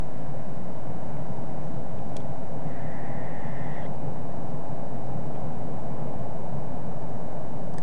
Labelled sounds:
Western Barn Owl (Tyto alba)
- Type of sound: nocturnal flight call
- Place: Ballyvoge, Cork, County Cork, Ireland
- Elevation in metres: 50
- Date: 2021-10-29 02:00